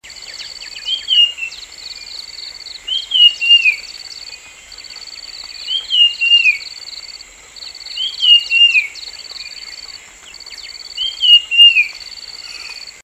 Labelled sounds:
Puff-throated Babbler (Pellorneum ruficeps)
- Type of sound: song
- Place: Cuc Phuong, Vietnam
- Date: 2009-03-24